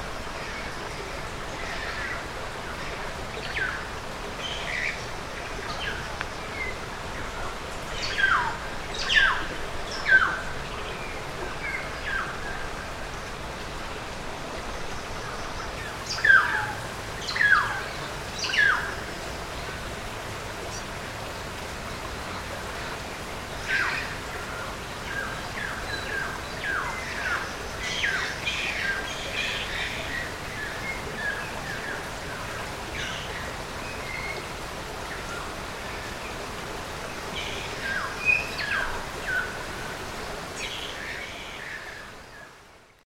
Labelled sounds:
New Zealand Kaka (Nestor meridionalis)